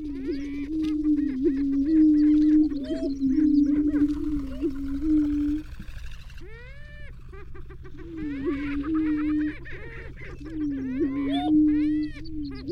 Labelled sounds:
Greater Prairie Chicken (Tympanuchus cupido)
- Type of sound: display